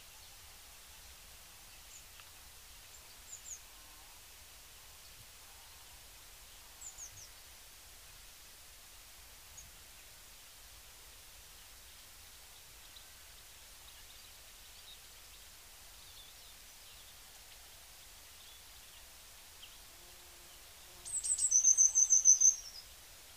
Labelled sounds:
Eurasian Blue Tit (Cyanistes caeruleus)